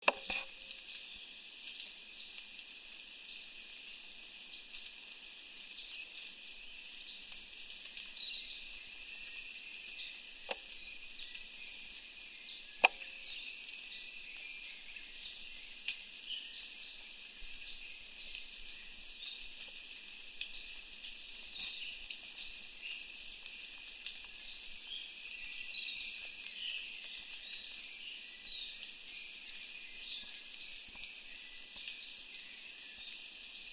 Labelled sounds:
Red-necked Tanager (Tangara cyanocephala)
- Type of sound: call
- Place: São Miguel Arcanjo, São Paulo, Brazil
- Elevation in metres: 800
- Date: 2017-10-25 07:00
- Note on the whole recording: FCF2344 - Fonoteca Casa da Floresta